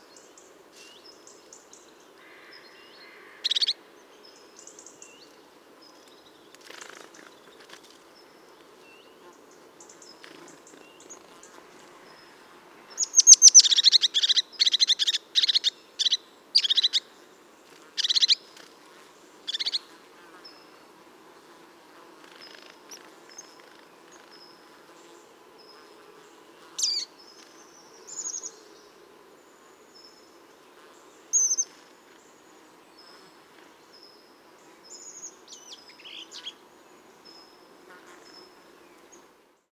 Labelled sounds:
European Crested Tit (Lophophanes cristatus)
- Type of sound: call